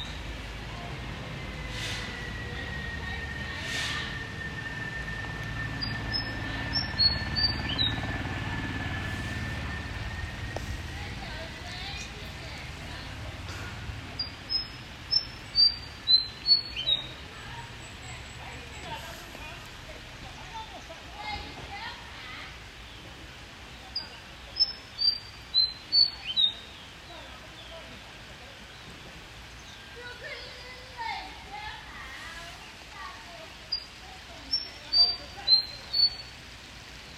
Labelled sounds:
White-throated Fantail (Rhipidura albicollis)
- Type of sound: song